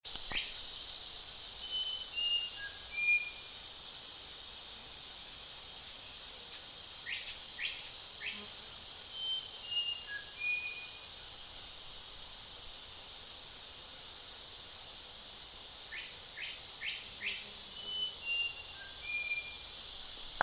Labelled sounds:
Melodious Babbler (Malacopteron palawanense)
- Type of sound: song
- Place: Iwahig prison Palawan Philippines, Philippines
- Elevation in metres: 50
- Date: 2016-03-25 10:00